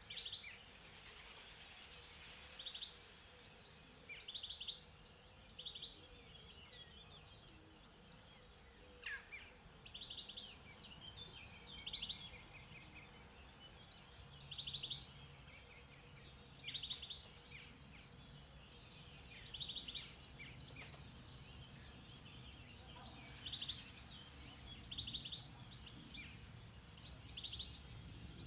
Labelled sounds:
Common Swift (Apus apus)
- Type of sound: flight call